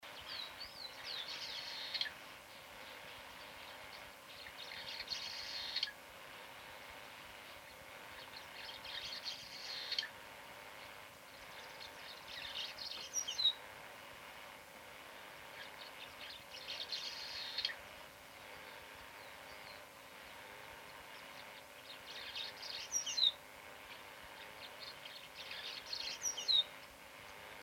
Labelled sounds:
Blue-and-white Swallow (Pygochelidon cyanoleuca)
- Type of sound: song
- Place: Mury - Nova Friburgo - RJ, Brazil
- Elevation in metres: 900
- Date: 2002-11-16